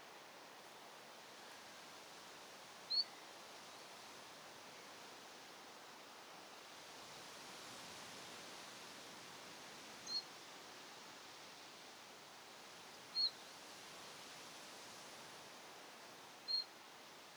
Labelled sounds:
Common Chiffchaff (Phylloscopus collybita)